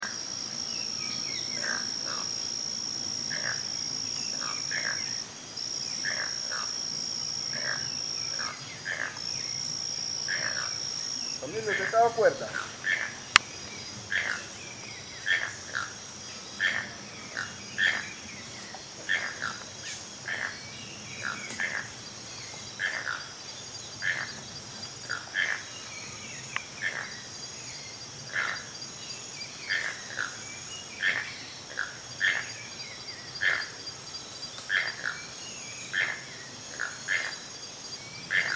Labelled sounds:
Citron-throated Toucan (Ramphastos citreolaemus)
- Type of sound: song
- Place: Vegachí, Antioquia, Colombia
- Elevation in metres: 900
- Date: 2016-03-09 07:30
- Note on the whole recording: Two adult males perched singing from exposed branches on forest interior of foothill forest from canopy. Recording distance was 10 meters